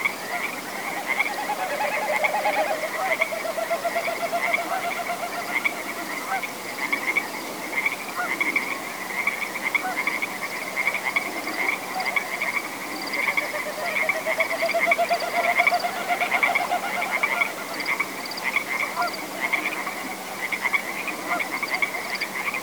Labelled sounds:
Wilson's Snipe (Gallinago delicata)
- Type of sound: winnowing